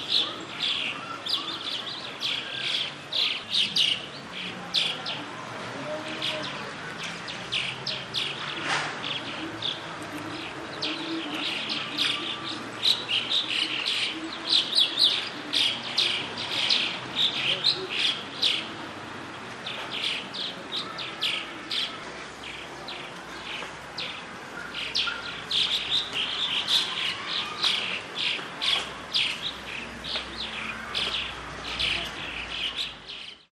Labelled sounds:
Grey-breasted Martin (Progne chalybea)